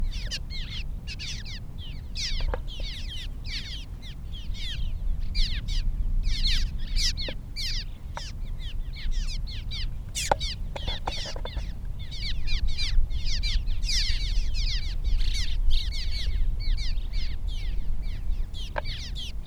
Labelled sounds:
American Cliff Swallow (Petrochelidon pyrrhonota)
- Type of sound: alarm call, call
- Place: Peridot, Gila County, Arizona, United States
- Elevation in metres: 750
- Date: 2022-05-14 12:00